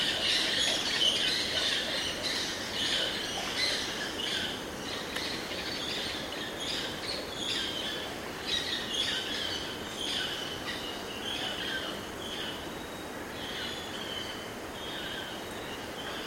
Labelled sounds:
Brown-hooded Parrot (Pyrilia haematotis)
- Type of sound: call
- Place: Omega Lodge, El Naranjo, La Ceiba, Honduras
- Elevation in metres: 220
- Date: 2017-04-02 07:00